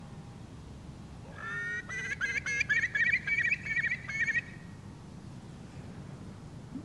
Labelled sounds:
Eurasian Curlew (Numenius arquata)
- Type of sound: nocturnal flight call, song
- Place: Ballyvoge, Cork, County Cork, Ireland
- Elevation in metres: 20
- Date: 2022-09-02 02:00